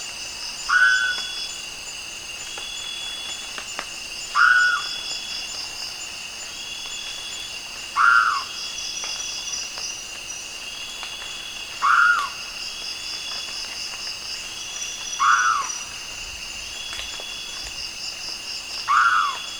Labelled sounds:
Blyth's Frogmouth (Batrachostomus affinis)
- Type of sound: song